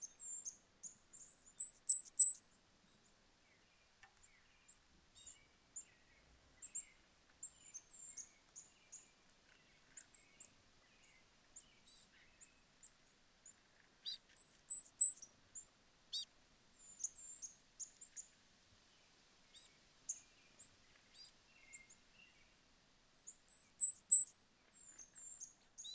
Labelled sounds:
Cape May Warbler (Setophaga tigrina)
- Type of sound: song